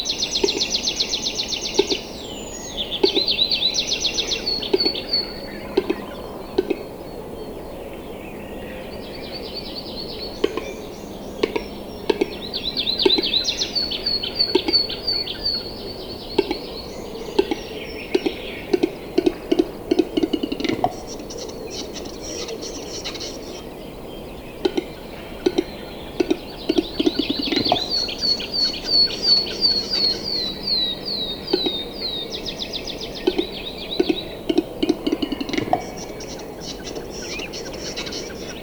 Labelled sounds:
Western Capercaillie (Tetrao urogallus)